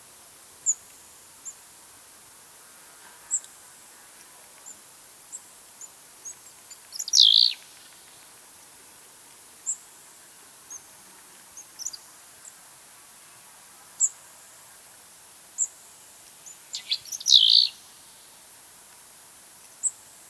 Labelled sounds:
Mexican Chickadee (Poecile sclateri)
- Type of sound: song